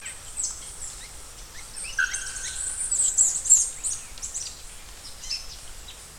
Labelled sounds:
Red-necked Tanager (Tangara cyanocephala)
- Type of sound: call
- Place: Ubatuba - Folha Seca road, Sao Paulo, Brazil
- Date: 2004-07-23 11:00
- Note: ID certainty 100%. (Archiv. tape 322 side B track 11 seq. B)